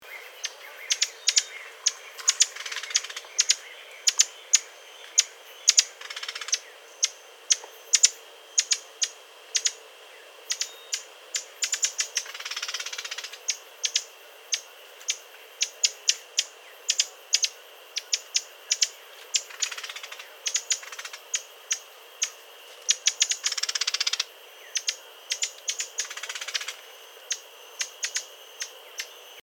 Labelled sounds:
Buff-breasted Wren (Cantorchilus leucotis)
- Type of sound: call
- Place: Brazil Cristalino Jungle Lodge, MT, Brazil
- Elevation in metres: 250
- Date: 2009-09-12 16:30